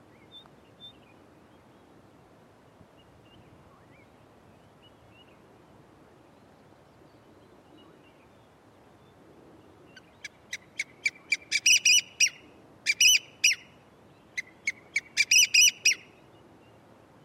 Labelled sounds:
Red-winged Francolin (Scleroptila levaillantii)
- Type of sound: call